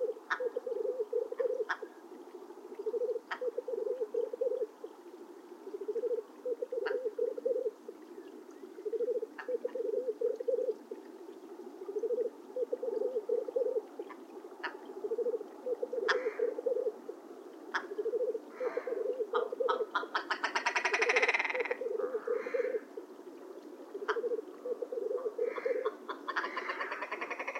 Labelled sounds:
Black Grouse (Lyrurus tetrix)